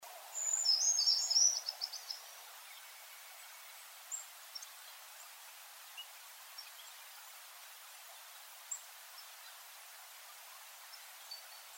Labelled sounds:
Brown Creeper (Certhia americana)
- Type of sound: song
- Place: Bald Mountain Park, North RA, Oakland County, MI, United States
- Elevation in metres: 280
- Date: 2016-04-05 10:00